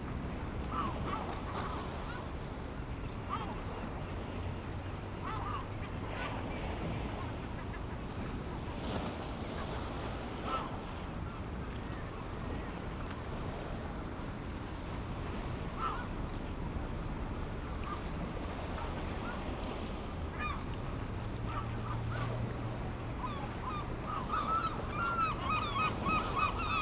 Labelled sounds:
European Herring Gull (Larus argentatus)